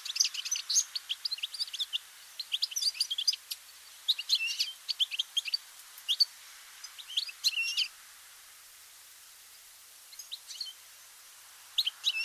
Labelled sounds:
European Goldfinch (Carduelis carduelis)